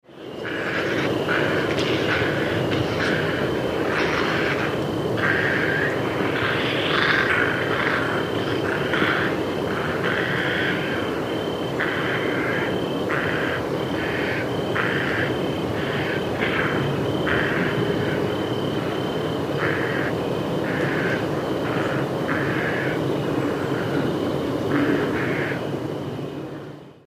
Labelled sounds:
Eurasian Jay (Garrulus glandarius)
- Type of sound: call
- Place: Viernheimer Heide, Germany
- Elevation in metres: 98
- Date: 2010-09-04 18:05